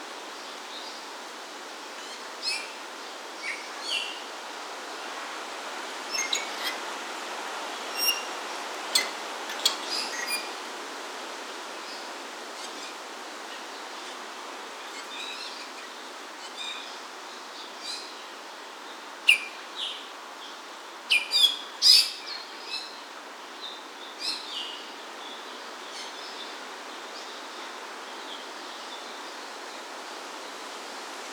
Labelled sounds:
Iiwi (Drepanis coccinea)
- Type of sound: song